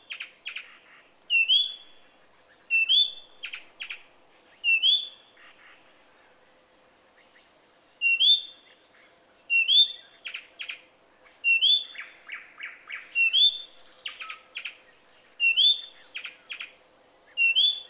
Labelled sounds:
Blyth's Reed Warbler (Acrocephalus dumetorum)